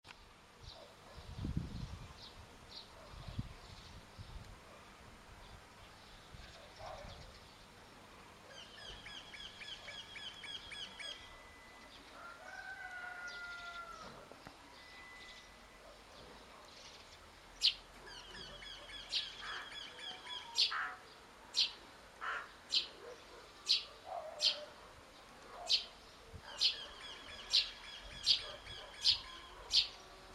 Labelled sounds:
Eurasian Wryneck (Jynx torquilla)
- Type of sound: song
- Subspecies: torquilla
- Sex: male
- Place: Toky, Pidvolochys'kyi district, Ternopil's'ka oblast, Ukraine
- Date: 2022-04-19 10:37